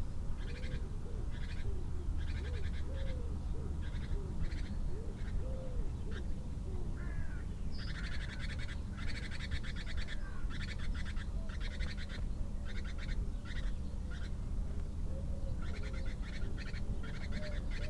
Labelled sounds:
Great Tit (Parus major)
- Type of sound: call